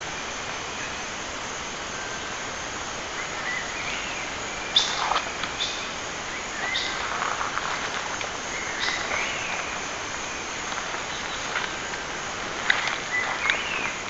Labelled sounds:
Cinereous Tinamou (Crypturellus cinereus)
- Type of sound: "Tju" call
- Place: Puerto Ayacucho, Raudal Atures, Rio Orinoco, Amazonas, Venezuela
- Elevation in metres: 40
- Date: 2011-03-24 06:30
- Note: calls at 00:2, 00:12 sec., 00:6